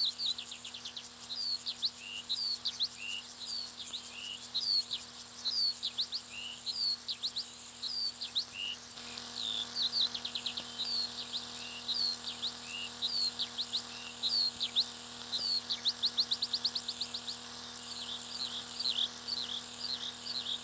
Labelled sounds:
Eurasian Skylark (Alauda arvensis)
- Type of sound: song